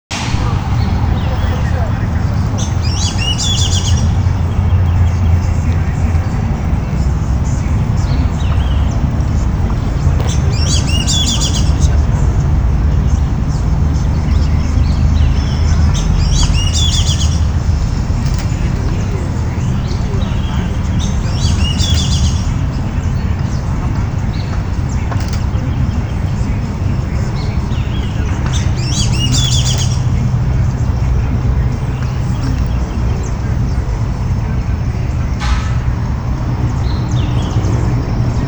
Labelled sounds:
Black-bellied Whistling Duck (Dendrocygna autumnalis)
- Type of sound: call
- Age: adult
- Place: Bolívar Park (near Caracas), Sucre, Miranda, Venezuela
- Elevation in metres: 850
- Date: 2023-08-03 08:30